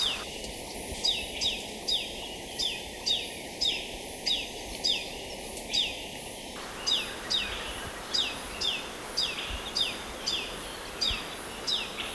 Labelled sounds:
Rufous-winged Sunbird (Cinnyris rufipennis)
- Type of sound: call
- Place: Vikongwa camp and general area, Ndundulu, Udzungwa Mts, Tanzania
- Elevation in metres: 1380
- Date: 2018-11-04 13:09